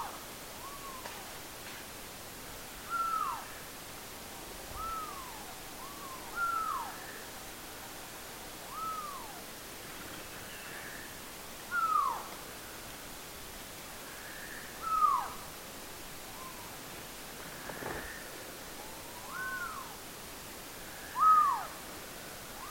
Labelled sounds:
Bar-tailed Trogon (Apaloderma vittatum)
- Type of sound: call